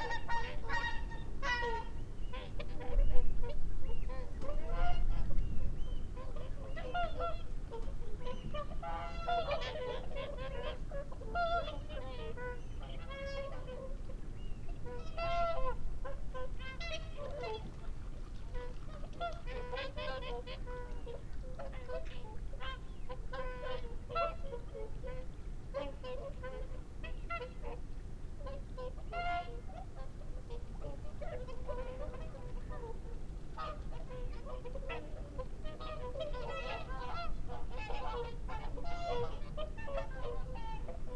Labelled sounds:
Whooper Swan (Cygnus cygnus)